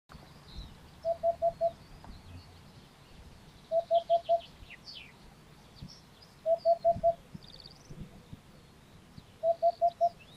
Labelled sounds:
Eurasian Hoopoe (Upupa epops)
- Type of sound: song
- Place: Oder-Spree (near Spreenhagen), Brandenburg, Germany
- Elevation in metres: 50
- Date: 2019-06-07 08:58